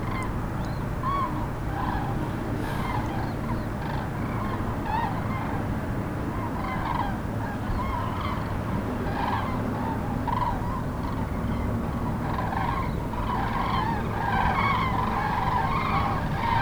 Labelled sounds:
Common Crane (Grus grus)
- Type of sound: flight call